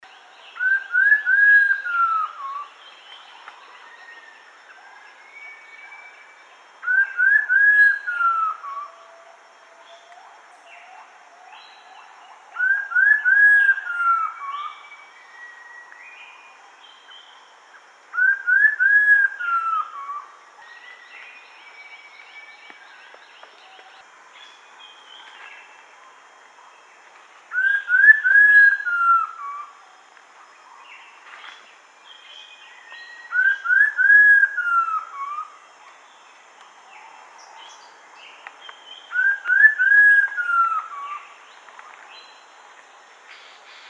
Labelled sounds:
Black-throated Wren-Babbler (Turdinus atrigularis)
- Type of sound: song
- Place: Danum Valley Field Centre, Danum Valley, Sabah, Borneo, Malaysia
- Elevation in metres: 160
- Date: 2019-03-18 09:12